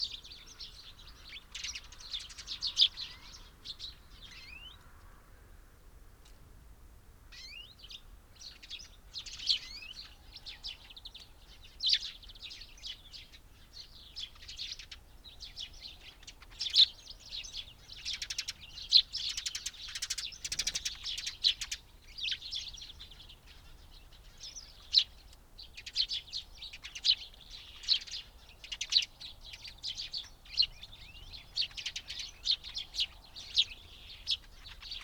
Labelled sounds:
Eurasian Tree Sparrow (Passer montanus)
- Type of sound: call
- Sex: female, male
- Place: Ryedale District (near West Lutton), North Yorkshire, England, United Kingdom
- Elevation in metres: 90
- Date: 2014-01-11 08:10
- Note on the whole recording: Small flock of tree sparrow ... unfiltered ... binaural dummy head ... time edit from 1hr 10min recording ... 7 of 9